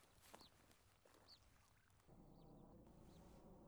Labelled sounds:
Richard's Pipit (Anthus richardi)
- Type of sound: call, flight call
- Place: Sentier Litoral - Inici (near Genêts), Manche, Normandie, France
- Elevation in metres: 10
- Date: 2020-11-12 10:00
- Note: Sur les prairies, début d'hivernage